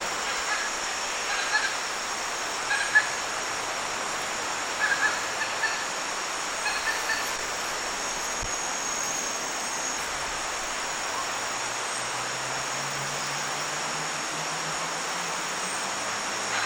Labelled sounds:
Sulawesi Hornbill (Rhabdotorrhinus exarhatus)
- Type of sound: call
- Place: Lolayan, Bolaang Mongondow, North Sulawesi, Indonesia
- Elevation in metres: 300
- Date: 2013-09-23 11:00